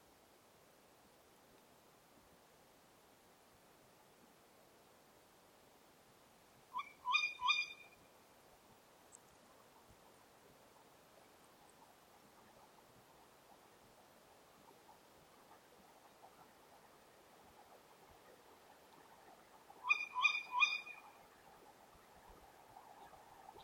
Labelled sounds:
Tawny Owl (Strix aluco)
- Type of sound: call